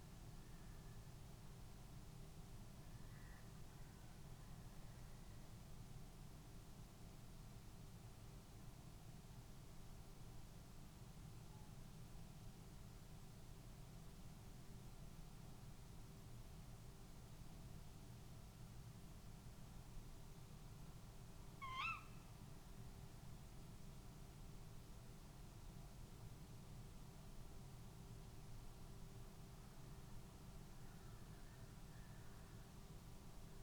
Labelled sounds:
Tawny Owl (Strix aluco)